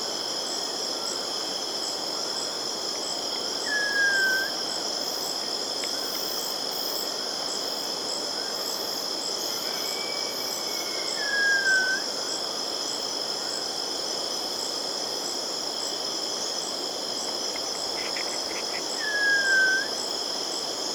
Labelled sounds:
Blyth's Frogmouth (Batrachostomus affinis)
- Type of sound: call